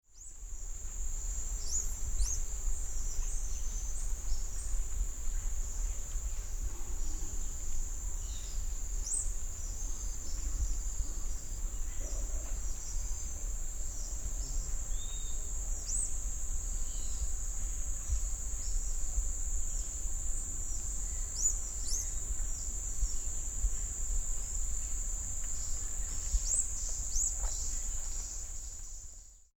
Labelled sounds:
Orange-fronted Plushcrown (Metopothrix aurantiaca)
- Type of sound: call
- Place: nr Explornapo Lodge, Napo River, Peru
- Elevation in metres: 200
- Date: 2008-09-23 11:00
- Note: Calls from a flock of four birds in riverside trees